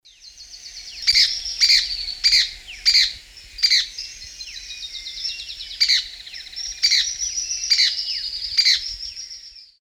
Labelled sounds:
Rufous-breasted Chat-Tyrant (Ochthoeca rufipectoralis)
- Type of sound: call
- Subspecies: obfuscata
- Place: Azuay: upper Gualaceo-Limón road, Ecuador
- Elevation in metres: 3335